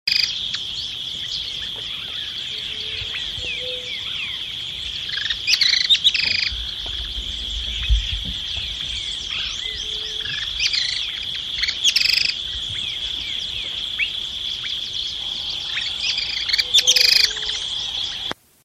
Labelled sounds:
Chinchipe Spinetail (Synallaxis chinchipensis)
- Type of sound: song
- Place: near Jean, Peru